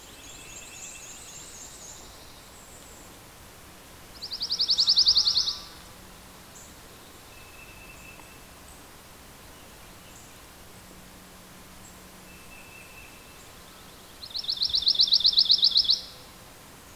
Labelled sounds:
Pine Warbler (Setophaga pinus)
- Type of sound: song